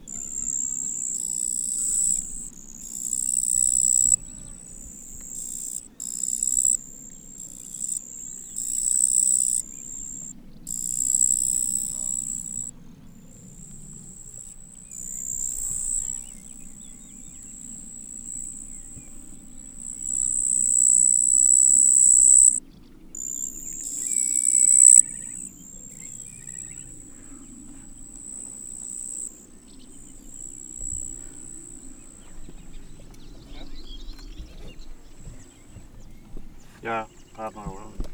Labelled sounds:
Pteronemobius heydenii
- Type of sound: calling song